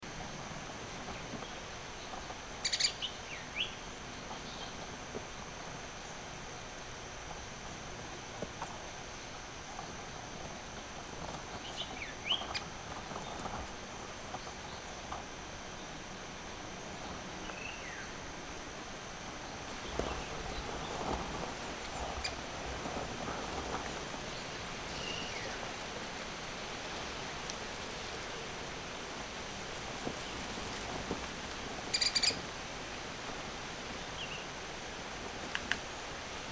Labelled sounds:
Grey-capped Pygmy Woodpecker (Yungipicus canicapillus)
- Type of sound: male trills
- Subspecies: delacouri
- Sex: male
- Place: Andong Bor Community Forest, Oddar Meanchey Province, Cambodia
- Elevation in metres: 65
- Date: 2010-11-07 07:10
- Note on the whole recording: This is the second part of a longer recording...XC88009 is the first part